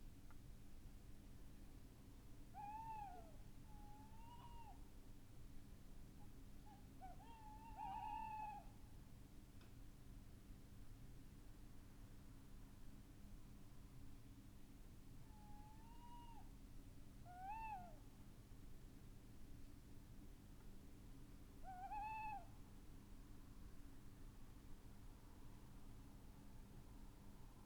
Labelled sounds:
Tawny Owl (Strix aluco)
- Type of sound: call
- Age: adult
- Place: Ryedale District, (near Helperthorpe), North Yorkshire, England, United Kingdom
- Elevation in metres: 90
- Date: 2020-12-13 06:09